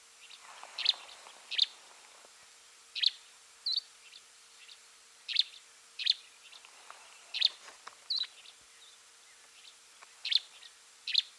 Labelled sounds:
American Grey Flycatcher (Empidonax wrightii)